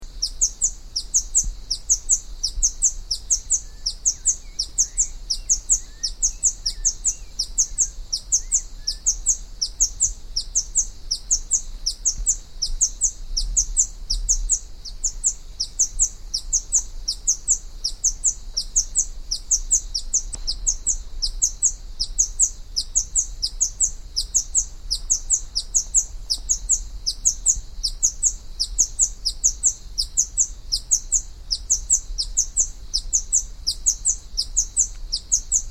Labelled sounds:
Planalto Hermit (Phaethornis pretrei)
- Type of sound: song
- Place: Samaipata, Santa Cruz, Bolivia
- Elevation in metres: 1630
- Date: 1992-12-27 18:30